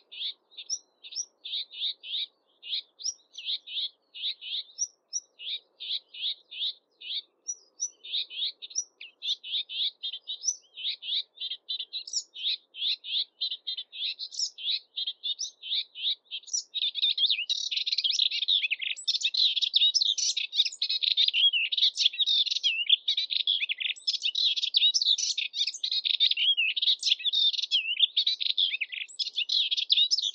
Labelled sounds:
Melodious Warbler (Hippolais polyglotta)
- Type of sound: song